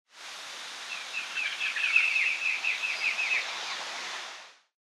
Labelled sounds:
Grey-throated White-eye (Zosterops rendovae)
- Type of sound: Call
- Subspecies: hamlini
- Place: Aiope headwaters, Kunua District, Autonomous Region of Bougainville, Papua New Guinea
- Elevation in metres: 1720
- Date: 2019-10-31 08:00